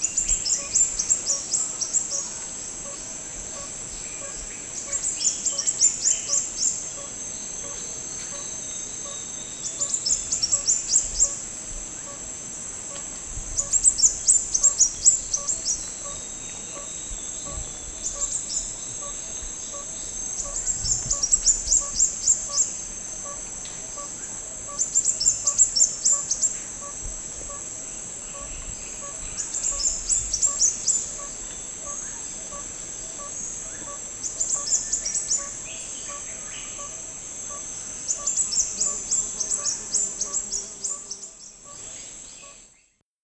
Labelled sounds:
Crimson Sunbird (Aethopyga siparaja)
- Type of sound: song